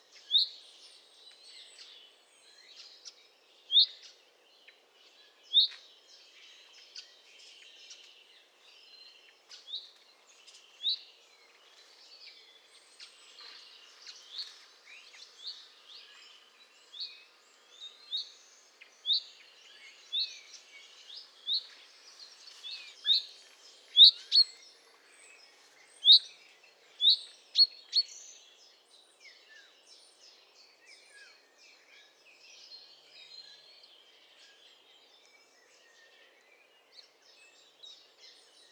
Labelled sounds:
Common Chaffinch (Fringilla coelebs)
- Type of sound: call
- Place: Ville-d'Avray, Hauts-de-Seine, Île-de-France, France
- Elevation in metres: 130
- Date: 2020-03-24 06:30